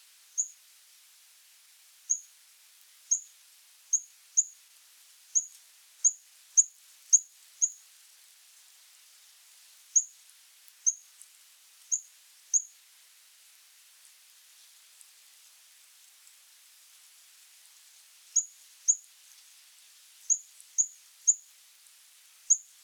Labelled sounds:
Ashy-throated Warbler (Phylloscopus maculipennis)
- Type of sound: call